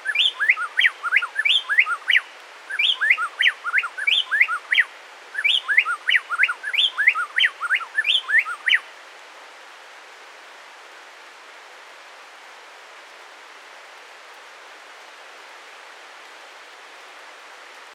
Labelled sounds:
Plain-tailed Wren (Pheugopedius euophrys)
- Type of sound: song